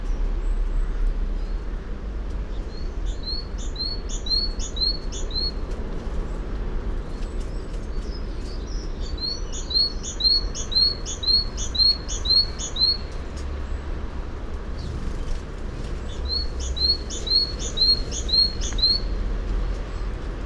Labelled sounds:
Great Tit (Parus major)
- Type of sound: song
- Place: Ireland (near Cobh), Cork, County Cork, Ireland
- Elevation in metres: 30
- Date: 2021-02-26 09:00